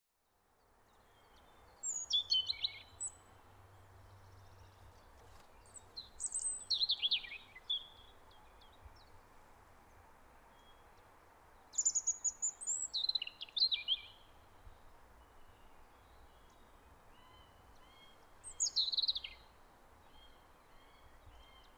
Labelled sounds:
European Robin (Erithacus rubecula)
- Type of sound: call
- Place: Zwierzyniecki Forest Nature Reserve, Białystok, Podlaskie Voivodeship, Poland
- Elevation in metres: 160
- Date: 2016-05-01 10:30